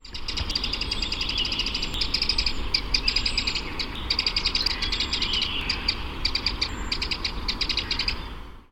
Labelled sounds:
Eurasian Wren (Troglodytes troglodytes)
- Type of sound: alarm call
- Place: Haukkala, Jyväskylä, Keski-Suomi, Finland
- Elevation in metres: 100
- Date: 2024-04-28 06:00